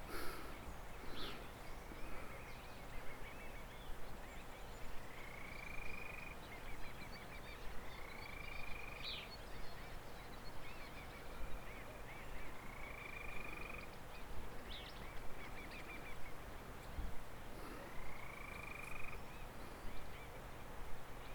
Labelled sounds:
Pale-bellied Tapaculo (Scytalopus griseicollis)
- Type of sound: song